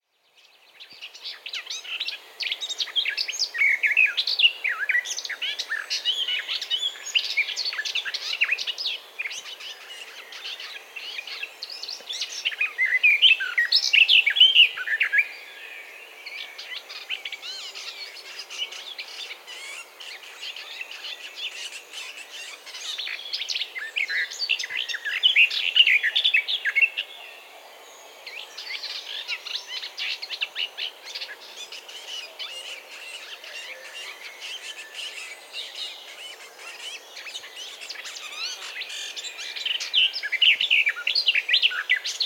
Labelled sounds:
Garden Warbler (Sylvia borin)
- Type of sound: song
- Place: Cudrefin, Broye-Vully, Vaud, Switzerland
- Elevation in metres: 440
- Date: 2018-05-26 19:45